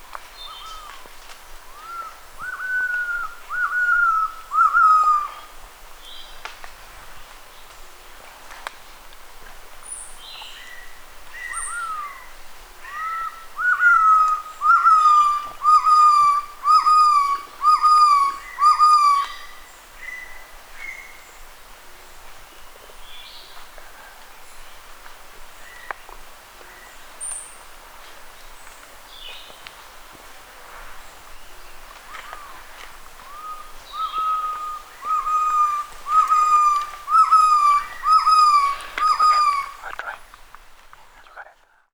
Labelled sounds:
Golden-headed Quetzal (Pharomachrus auriceps)
- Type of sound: song